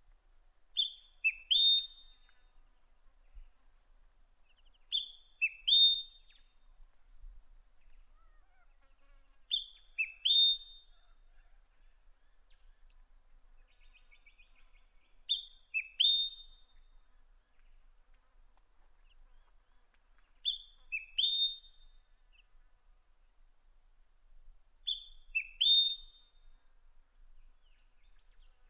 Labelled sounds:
Southern Scrub Robin (Drymodes brunneopygia)
- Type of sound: song